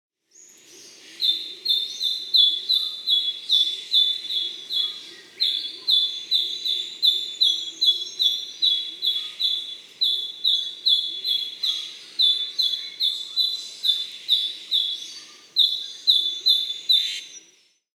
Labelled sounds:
White-throated Treecreeper (Cormobates leucophaea)
- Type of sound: song
- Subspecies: minor
- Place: Tully Falls National Park, Queensland, Australia
- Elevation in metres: 900
- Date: 2020-01-21 09:00